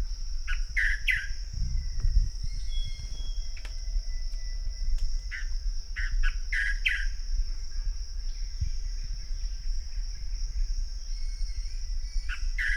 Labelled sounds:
White-bearded Greenbul (Criniger ndussumensis)